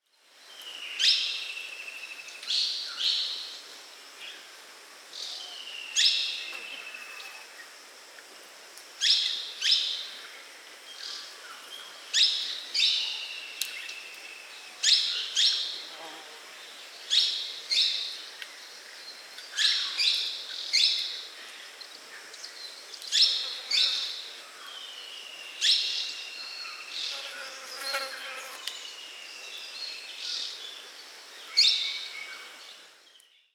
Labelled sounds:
Plum-headed Parakeet (Psittacula cyanocephala)
- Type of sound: call
- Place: Chitwan (near Ratnanagar), Narayani, Central Region, Nepal
- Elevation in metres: 190
- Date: 2012-03-29 16:00